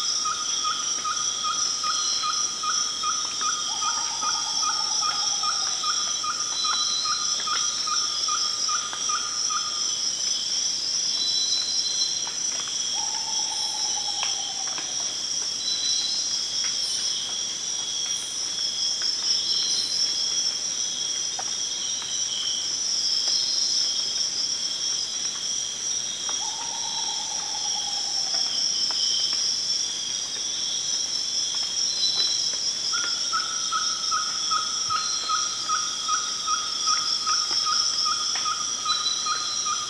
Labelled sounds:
Ferruginous Pygmy Owl (Glaucidium brasilianum)
- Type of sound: song